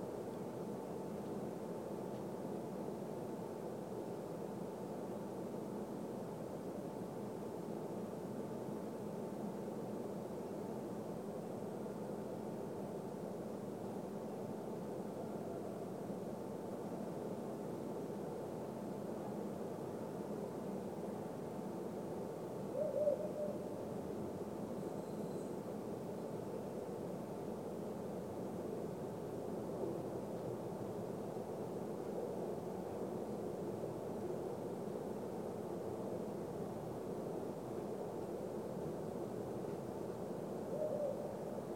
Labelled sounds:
Himalayan Owl (Strix nivicolum)
- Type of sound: song